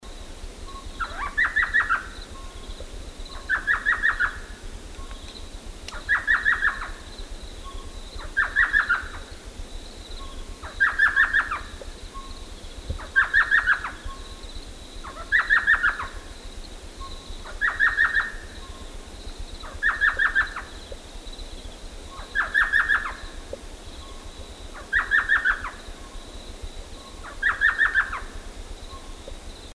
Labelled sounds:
Elf Owl (Micrathene whitneyi)
- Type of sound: call
- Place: Mazatzal Mountains-FR 422/Pine Mountain, Maricopa County, Arizona, United States
- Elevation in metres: 1600
- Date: 2014-05-29 20:05